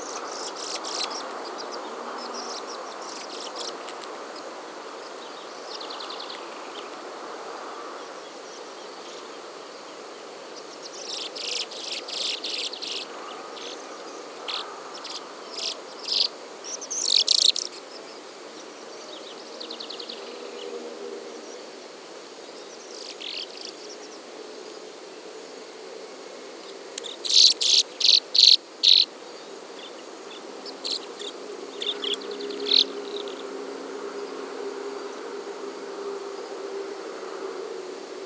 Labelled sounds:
White-rumped Swallow (Tachycineta leucorrhoa)